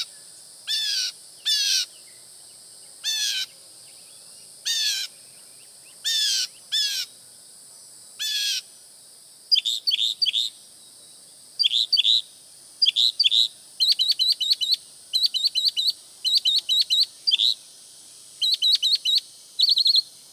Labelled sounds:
Northern Mockingbird (Mimus polyglottos)
- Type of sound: song